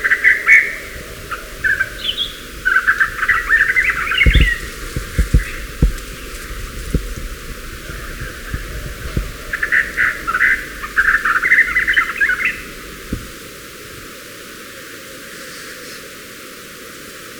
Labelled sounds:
Little Greenbul (Eurillas virens)